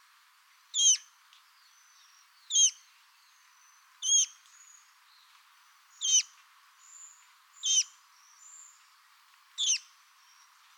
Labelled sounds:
Black-cowled Oriole (Icterus prosthemelas)
- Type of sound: begging call